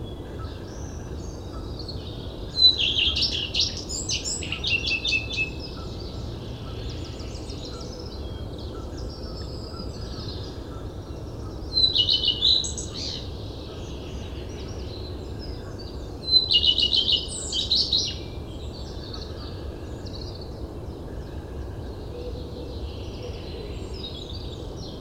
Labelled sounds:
Common Redstart (Phoenicurus phoenicurus)
- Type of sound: song